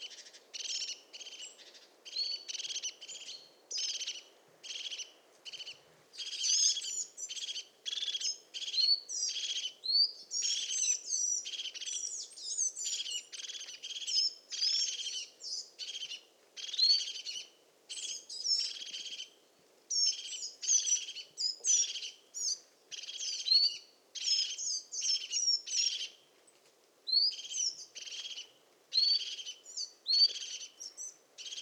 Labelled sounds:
European Crested Tit (Lophophanes cristatus)
- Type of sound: alarm call